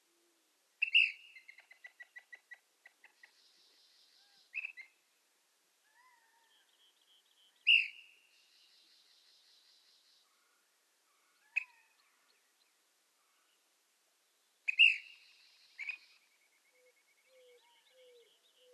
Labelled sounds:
Ash-throated Flycatcher (Myiarchus cinerascens)